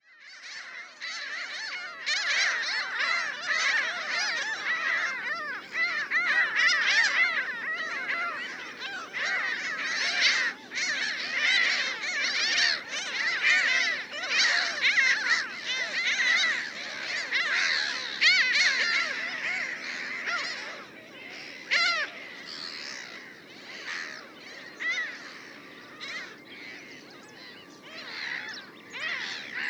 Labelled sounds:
Mediterranean Gull (Ichthyaetus melanocephalus)
- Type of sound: flight call
- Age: adult
- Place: Daviaud - La Croix Givrand, France
- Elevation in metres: 0
- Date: 2023-04-19 09:18
- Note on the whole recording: At the middle and at the end, Chroicocephalus ridibundus